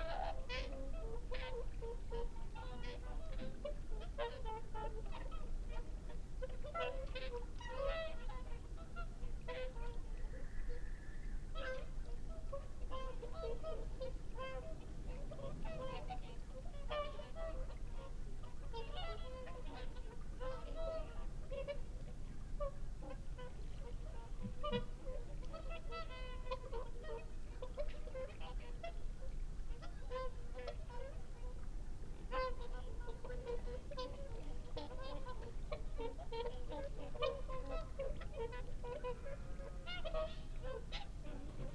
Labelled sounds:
Whooper Swan (Cygnus cygnus)